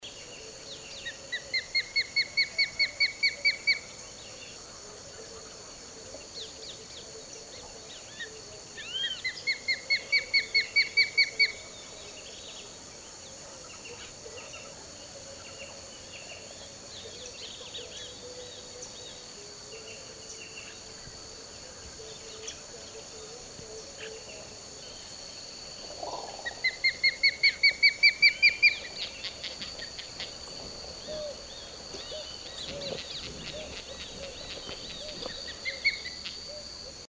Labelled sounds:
Western Osprey (Pandion haliaetus)
- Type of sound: call
- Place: Playón Finca San Jorge - Rio Bodoquero / Morelia, Caquetá, Colombia
- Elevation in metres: 240
- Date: 2022-01-01 08:30